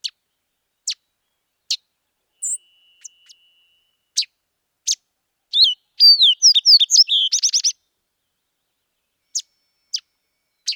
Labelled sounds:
Sooty Fox Sparrow (Passerella unalaschcensis)